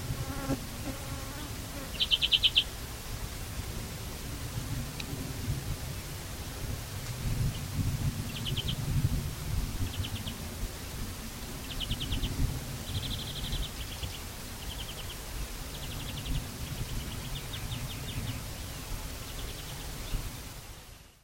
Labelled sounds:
European Greenfinch (Chloris chloris)
- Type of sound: song